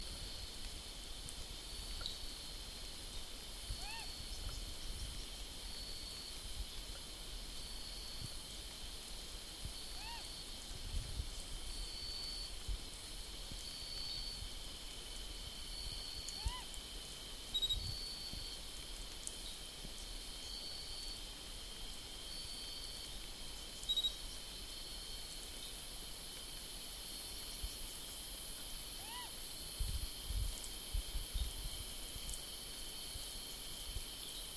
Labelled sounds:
Stygian Owl (Asio stygius)
- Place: Angostura. Antioquia, Colombia
- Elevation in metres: 2300
- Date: 2010-04-15 19:30